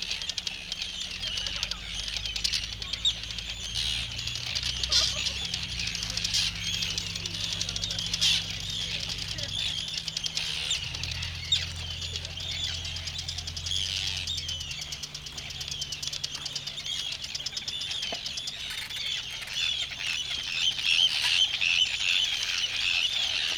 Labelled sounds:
Arctic Tern (Sterna paradisaea)